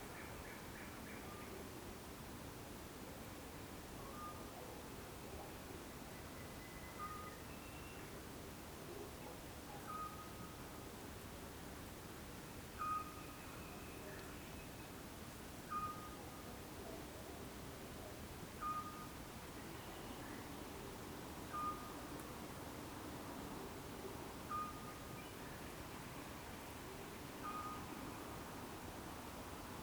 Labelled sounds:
Eurasian Scops Owl (Otus scops)
- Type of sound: song
- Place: Jelka, Galanta, Trnavský kraj, Slovakia
- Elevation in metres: 120
- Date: 2019-06-01 00:30
- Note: Part of long recording, no modified, no filtering, no change. Mixed forest, cca 50-60 year old Pinus sylvestris, open places with sand